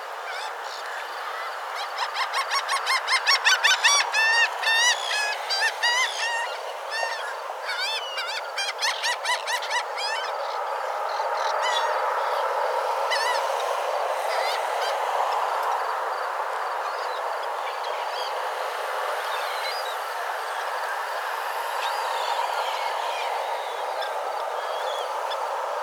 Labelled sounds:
Laughing Gull (Leucophaeus atricilla)
- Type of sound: call